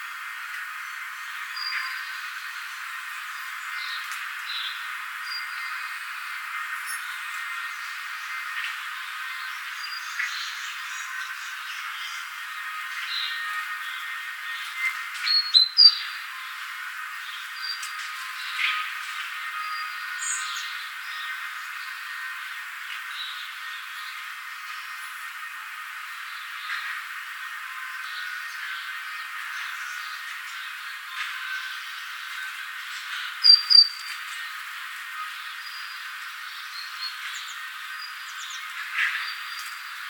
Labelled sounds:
Great Tit (Parus major)